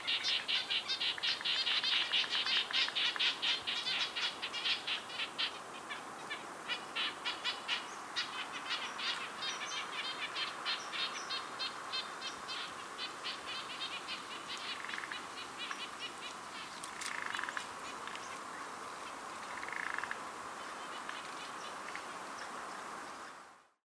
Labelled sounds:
Red-breasted Nuthatch (Sitta canadensis)
- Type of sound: call